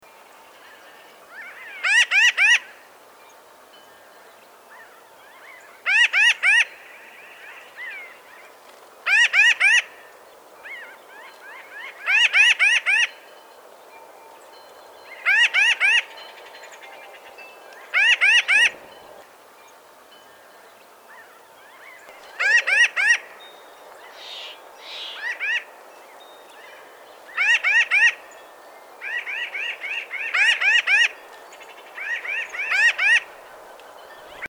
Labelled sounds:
Pinyon Jay (Gymnorhinus cyanocephalus)
- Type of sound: call
- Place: Pinon, Chaffee Co, Colorado, United States
- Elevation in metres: 2300
- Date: 2015-04-20 12:15